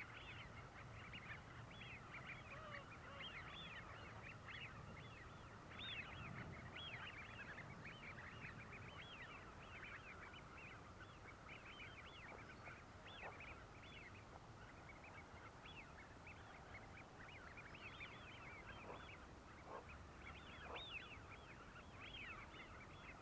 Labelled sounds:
Eurasian Wigeon (Mareca penelope)
- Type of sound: call